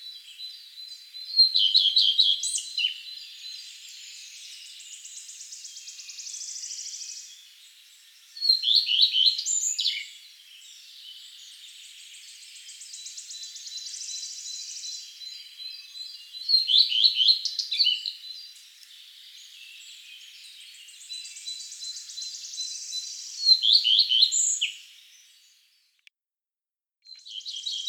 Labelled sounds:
Common Redstart (Phoenicurus phoenicurus)
- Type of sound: song